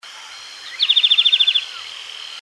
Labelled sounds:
Unicolored Blackbird (Agelasticus cyanopus)
- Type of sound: subsong
- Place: Rio Pixaim, Poconé, Mato Grosso, Brazil
- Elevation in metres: 110
- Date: 2007-07-07 17:46
- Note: DCB 580-10c